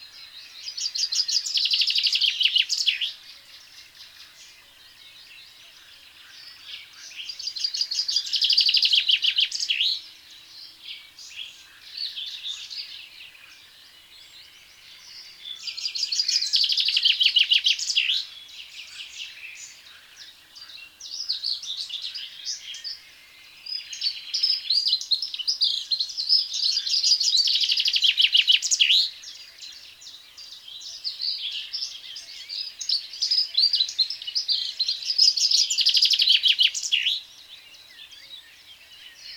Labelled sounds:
Common Chaffinch (Fringilla coelebs)
- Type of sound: song